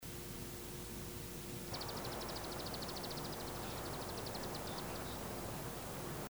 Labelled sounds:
Tawny Tit-Spinetail (Sylviorthorhynchus yanacensis)
- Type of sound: call, song
- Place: Lima: near Pueblo Quichas north of Oyón, Peru
- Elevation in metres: 3980
- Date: 1987-02-25
- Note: Ref. tape 2A 40-42